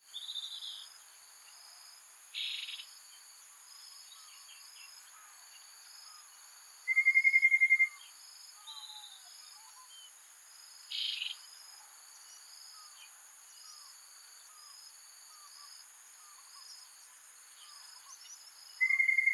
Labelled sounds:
Buff-chested Babbler (Cyanoderma ambiguum)
- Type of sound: call, song
- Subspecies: adjunctum
- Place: Ban Hat Kanxa - Mekong, Vientiane Prefecture, Laos
- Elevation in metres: 160
- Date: 2021-09-04 08:30
- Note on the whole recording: Not seen and in unusual habitat (remained hidden in dense elephant grass near Mekong) but can't see what else it could be? (initially call was heard only, leading me to think it was Chestnut-capped Babbler - but song doesn't match)